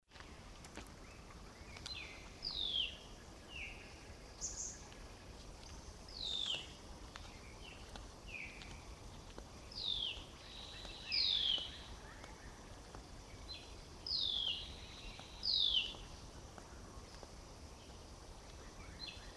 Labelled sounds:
Dark-necked Tailorbird (Orthotomus atrogularis)
- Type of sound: call, song
- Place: Khao Yai National Park, Nakhon Ratchasima, Thailand
- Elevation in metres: 750
- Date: 2017-07-22 06:22
- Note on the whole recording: I'm not 100% sure of the ID